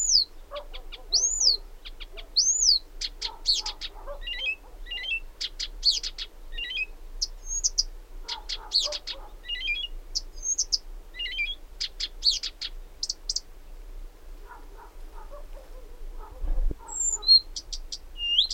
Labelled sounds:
Blyth's Reed Warbler (Acrocephalus dumetorum)
- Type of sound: song